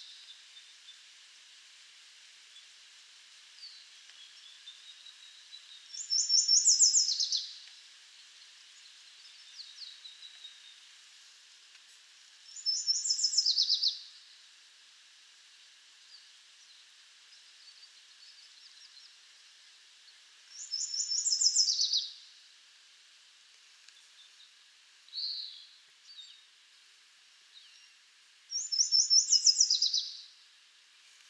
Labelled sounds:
American Yellow Warbler (Setophaga aestiva)
- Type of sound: song